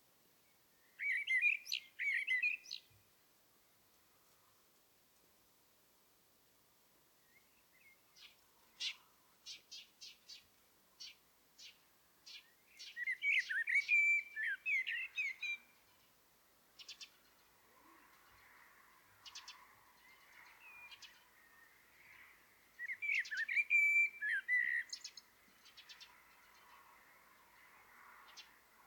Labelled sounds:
Common Blackbird (Turdus merula)
- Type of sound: song